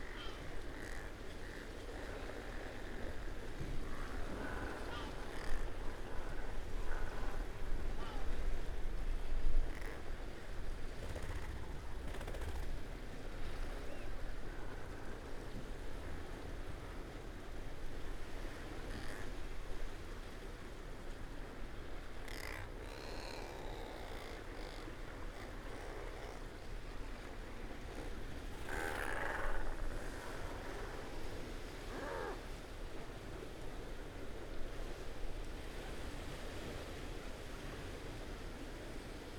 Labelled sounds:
Razorbill (Alca torda)
- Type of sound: call